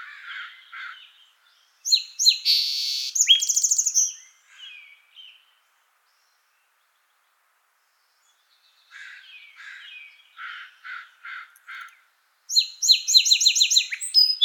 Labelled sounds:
Song Sparrow (Melospiza melodia)
- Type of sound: song